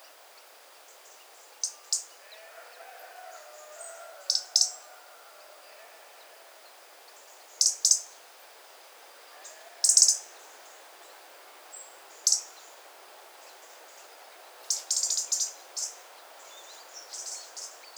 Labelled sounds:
European Robin (Erithacus rubecula)
- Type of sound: call
- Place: Ervedal, Avis, Portalegre, Portugal
- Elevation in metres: 200
- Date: 2022-08-25 06:30